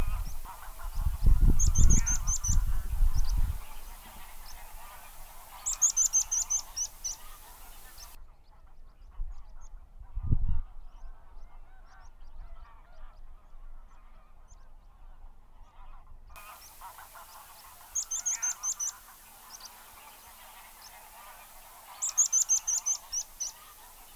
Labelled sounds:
Meadow Pipit (Anthus pratensis)
- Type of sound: call, flight call
- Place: Campo de Daimiel (near Daimiel), Ciudad Real, Castile-La Mancha, Spain
- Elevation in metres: 600
- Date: 2022-01-10 10:00
- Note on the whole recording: A group in flight above Suaeda vera bushes near Tamarix canariensis